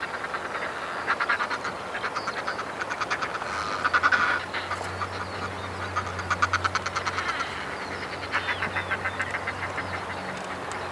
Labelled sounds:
Northern Fulmar (Fulmarus glacialis)
- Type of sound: call
- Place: Fair Isle, Shetland Islands, Scotland, United Kingdom
- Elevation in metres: 0
- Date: 2022-05-31 11:00